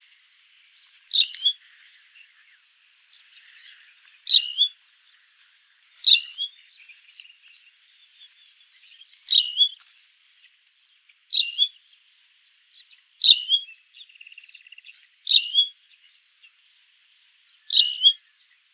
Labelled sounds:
Tawny Pipit (Anthus campestris)
- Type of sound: song
- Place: Castiglione della Pescaia (near Buriano), Provincia di Grosseto, Toscana, Italy
- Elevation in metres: 20
- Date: 2012-05-01 06:00